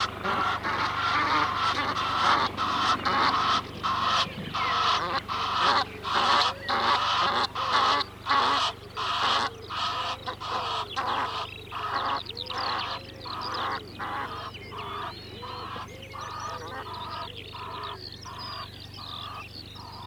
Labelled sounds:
Egyptian Goose (Alopochen aegyptiaca)
- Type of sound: flight call
- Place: East Bank, Cley NNT Reserve, North Norfolk District, Norfolk, England, United Kingdom
- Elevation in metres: 0
- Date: 1980-05-31 04:30
- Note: flight call pair